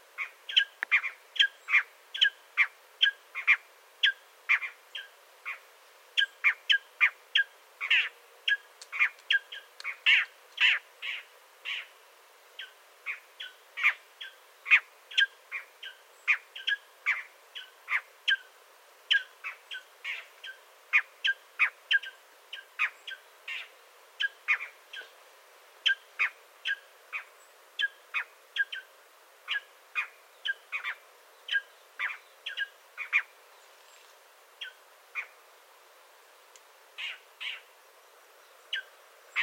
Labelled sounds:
Yellow-tailed Oriole (Icterus mesomelas)
- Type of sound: call